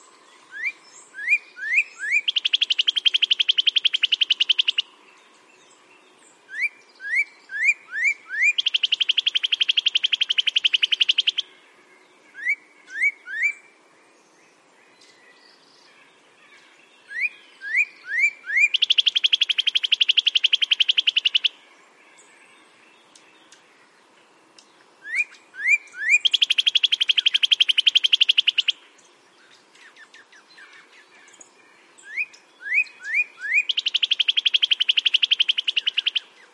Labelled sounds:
Northern Cardinal (Cardinalis cardinalis)
- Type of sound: song